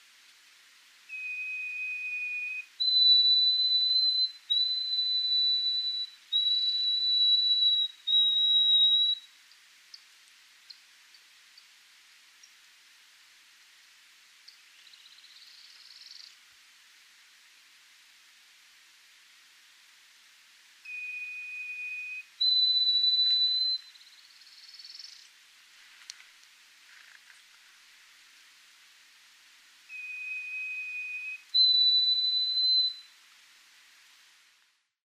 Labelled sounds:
Paramo Seedeater (Catamenia homochroa)